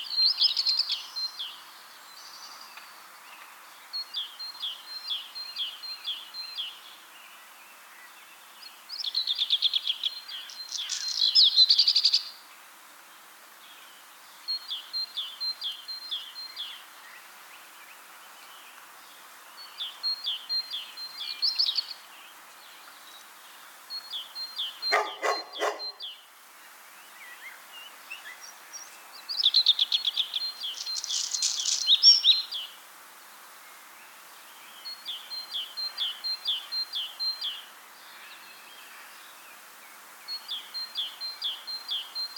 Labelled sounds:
Black Redstart (Phoenicurus ochruros)
- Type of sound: song